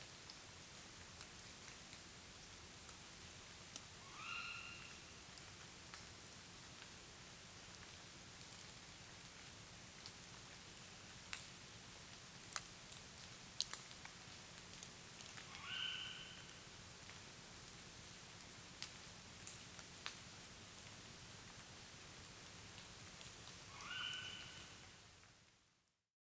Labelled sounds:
Tawny Owl (Strix aluco)